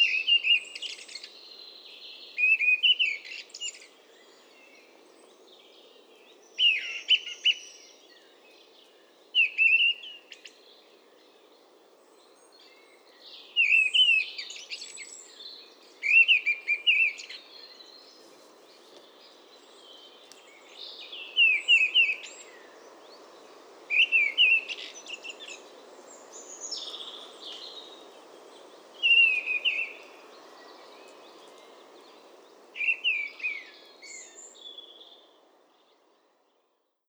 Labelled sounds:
Mistle Thrush (Turdus viscivorus)
- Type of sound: song